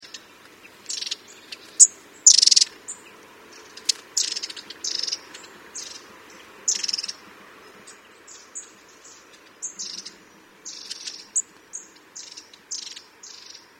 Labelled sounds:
Long-tailed Tit (Aegithalos caudatus)
- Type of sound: call
- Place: Abrera, El Baix Llobregat, Catalunya, Spain
- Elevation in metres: 100
- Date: 2022-12-02 17:15